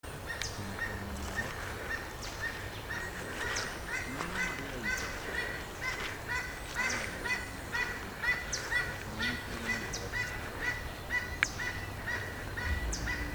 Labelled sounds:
White-throated Toucanet (Aulacorhynchus albivitta)
- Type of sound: call
- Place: Ecoparque Los Alcázares (Manizales, Caldas), Colombia
- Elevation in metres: 2000
- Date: 2012-04-08 12:36